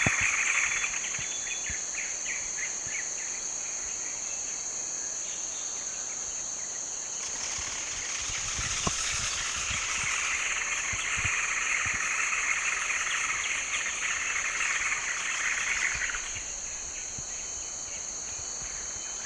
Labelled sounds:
White-headed Wood Hoopoe (Phoeniculus bollei)
- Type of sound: song